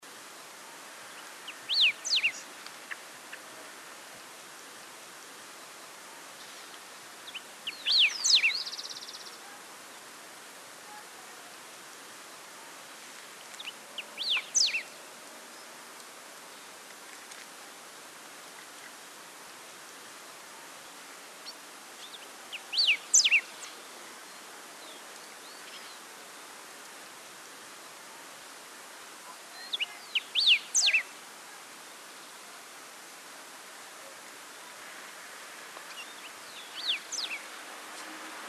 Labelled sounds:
Golden-billed Saltator (Saltator aurantiirostris)
- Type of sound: song
- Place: Bombeo, Cochabamba, Bolivia
- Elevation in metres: 3800
- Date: 2021-02-24 17:30
- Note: DCB 830-6